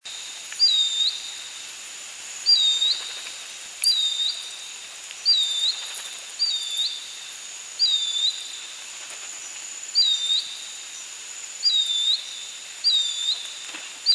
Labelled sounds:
Band-winged Nightjar (Systellura longirostris)
- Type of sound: song
- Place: Serra da Capivara National Park, state of Piauí, Brazil
- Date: 2010-04-21 18:22